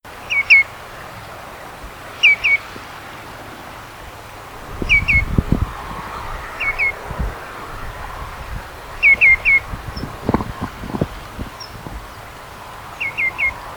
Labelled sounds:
Common Greenshank (Tringa nebularia)
- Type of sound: flight call
- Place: Gedser, Kroghage, Denmark
- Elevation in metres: 0
- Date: 2010-09-05 07:34